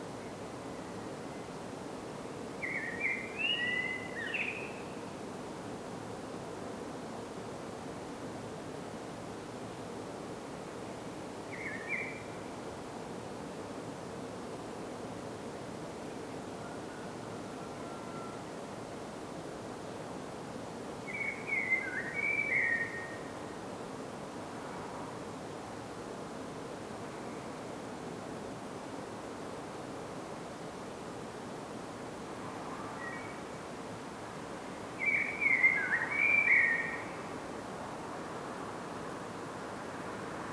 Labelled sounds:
Common Blackbird (Turdus merula)
- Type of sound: song